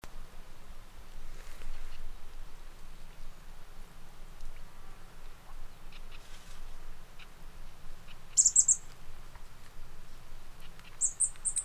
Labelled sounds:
Chestnut-backed Chickadee (Poecile rufescens)
- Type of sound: call
- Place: Rocky Point Bird Observatory, Metchosin, Vancouver Island, BC, Canada
- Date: 2012-08-24 11:44
- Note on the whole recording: single CBCH in shrub, agitated by nearby perched SSHA Recorded on a Marantz PMD661 recorder using a Sennheiser ME66 microphone